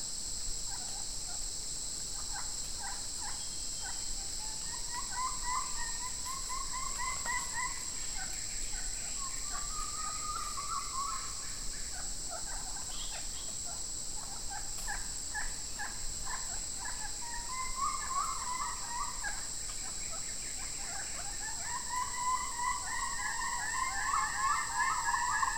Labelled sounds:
Red-billed Dwarf Hornbill (Lophoceros camurus)
- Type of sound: song